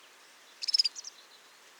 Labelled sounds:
European Serin (Serinus serinus)
- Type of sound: flight call
- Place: Lège-Cap-Ferret, Gironde, Nouvelle-Aquitaine, France
- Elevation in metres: 10
- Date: 2019-10-21 09:00